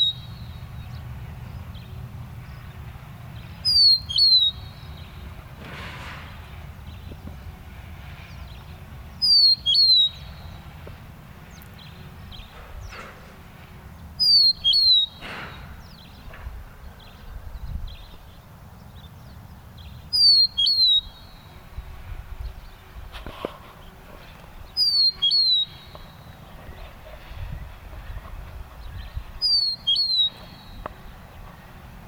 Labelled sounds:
Rufous-naped Lark (Mirafra africana)
- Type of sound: song